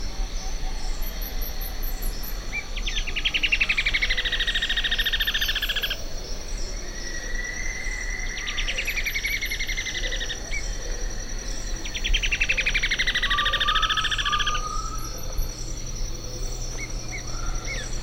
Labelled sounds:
White-flanked Antwren (Myrmotherula axillaris)
- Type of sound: song
- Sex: male
- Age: adult
- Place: Bolpebra, Pando, Bolivia
- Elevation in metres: 240
- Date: 2021-10-09 06:16